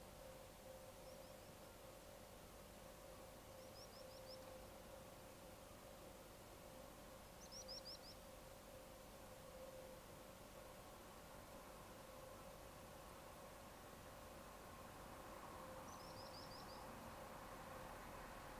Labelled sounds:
Common Sandpiper (Actitis hypoleucos)
- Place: Great Britain (near Highbridge), Somerset, England, United Kingdom
- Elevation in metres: 10
- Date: 2020-07-22 02:30